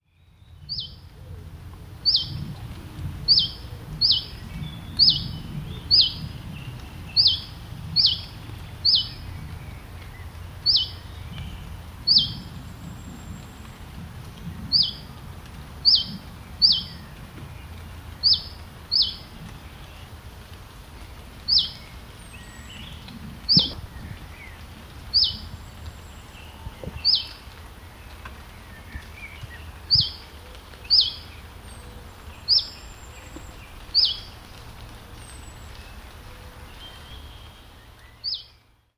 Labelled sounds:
Common Chiffchaff (Phylloscopus collybita)
- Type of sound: call, pia-/sweeoo-calls
- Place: Langenargen Hungerberg Bodenseekreis FN, Baden-Württemberg, Germany
- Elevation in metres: 400
- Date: 2017-06-25 10:00
- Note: pia-/ sweeoo-calls from a singing male